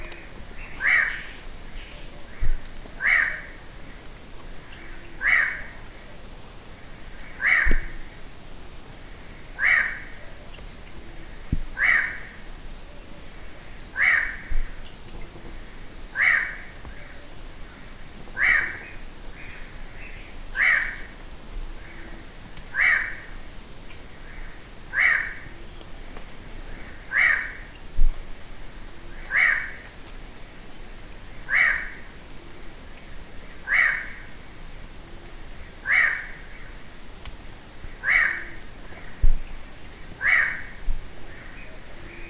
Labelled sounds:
Hooded Tinamou (Nothocercus nigrocapillus)
- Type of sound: song
- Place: Apa-Apa, La Paz, BO, Bolivia
- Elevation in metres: 2400
- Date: 2005-12-04 07:43
- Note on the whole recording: track T507. Habitat: Cloudforest. Weather: Clearish, drizzle later. Distance to observer: 30m. Id-ed by: Voice. Sex of main vocalizer: ?. Number vocalizing: 1